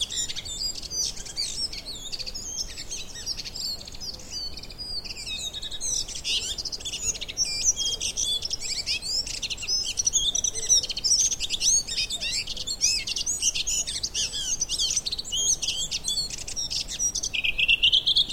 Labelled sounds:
Redwing (Turdus iliacus)
- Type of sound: song